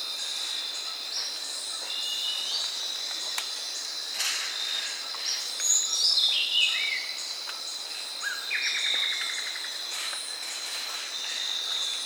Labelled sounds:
Ornate Flycatcher (Myiotriccus ornatus)